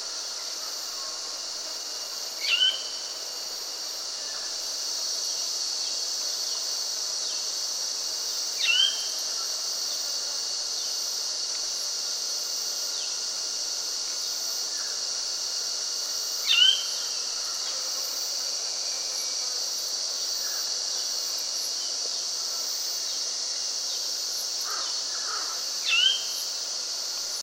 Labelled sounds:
Barred Cuckooshrike (Coracina lineata)
- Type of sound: call